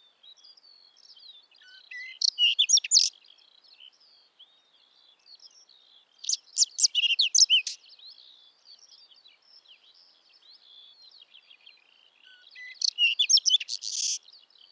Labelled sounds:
Whinchat (Saxicola rubetra)
- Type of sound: song